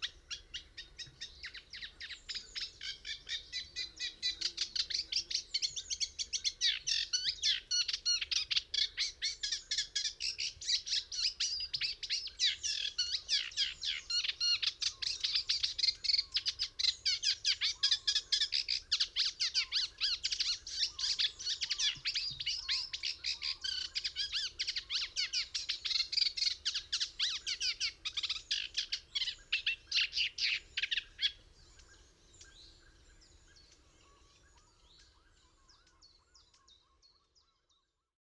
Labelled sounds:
Eurasian Reed Warbler (Acrocephalus scirpaceus)
- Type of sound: song